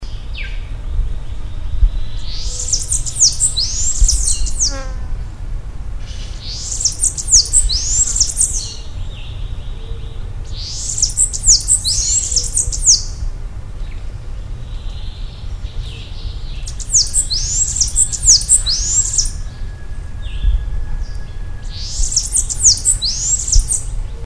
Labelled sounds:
Bananaquit (Coereba flaveola)
- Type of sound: song
- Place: Parque Nacional Natural Macuira, Colombia
- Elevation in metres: 500
- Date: 2005-07-05 08:00